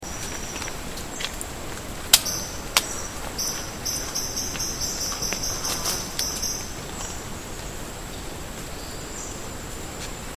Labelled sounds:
Yellow-browed Tody-Flycatcher (Todirostrum chrysocrotaphum)
- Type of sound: call
- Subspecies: illigeri
- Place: Paragominas, PA, Brazil, Bacia 274
- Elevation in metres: 274
- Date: 2010-10-20 07:42